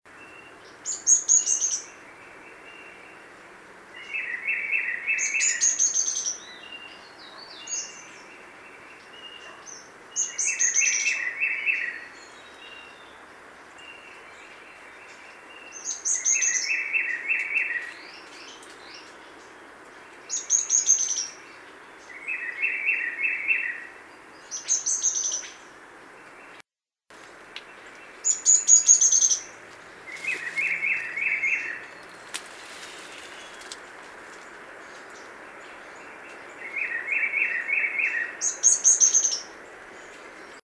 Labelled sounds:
Pallid Spinetail (Cranioleuca pallida)
- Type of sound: song
- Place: Itatiaia National Park. Agulhas Negras road, Brazil
- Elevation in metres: 2100
- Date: 2004-07-04 08:38